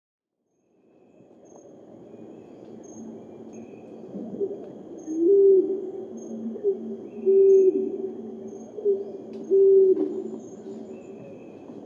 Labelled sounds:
Scaled Pigeon (Patagioenas speciosa)
- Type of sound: song
- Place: Zanderij, Airport area, Suriname
- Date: 2014-03-14